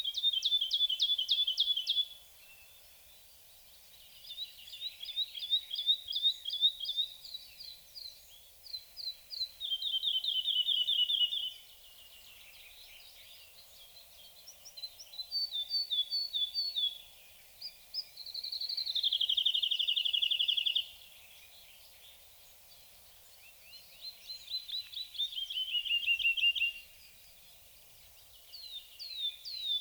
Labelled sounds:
Woodlark (Lullula arborea)
- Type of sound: song